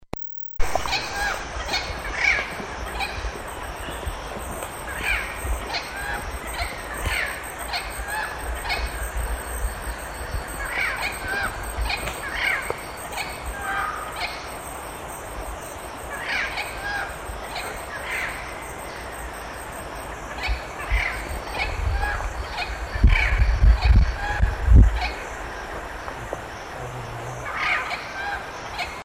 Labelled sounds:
Blue-headed Macaw (Primolius couloni)
- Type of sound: call
- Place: Amazonia Lodge, Alto Madre de Dios, Peru
- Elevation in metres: 520
- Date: 2003-09-04 16:42